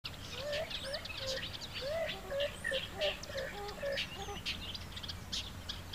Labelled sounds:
Western Swamphen (Porphyrio porphyrio)
- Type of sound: call
- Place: brazo del este, sevilla, andalucía, Spain
- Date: 2016-07-05
- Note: un tarajal aledaño a una zona inundada con carrizos y vegetación subacuática